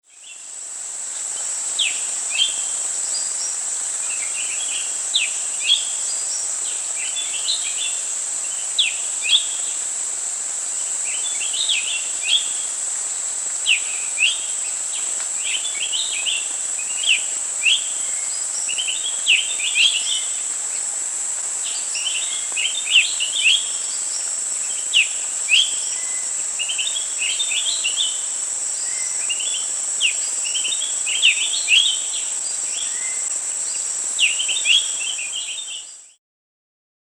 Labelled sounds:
Lesser Green Leafbird (Chloropsis cyanopogon)
- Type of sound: call
- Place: Bole River, Sabah, Borneo, Malaysia